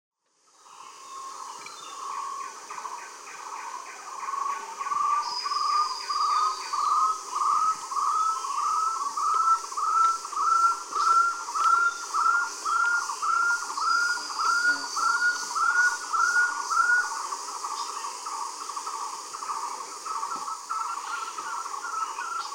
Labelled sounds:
White-cheeked Partridge (Arborophila atrogularis)
- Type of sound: call
- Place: Manas National Park, Assam, India
- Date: 2018-04-08 18:00